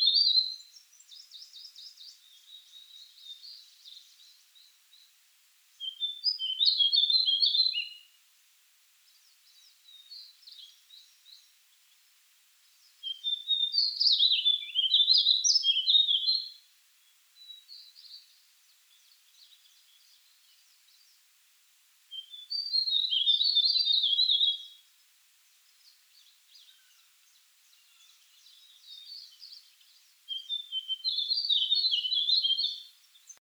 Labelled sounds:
Slaty-backed Flycatcher (Ficedula erithacus)
- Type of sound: song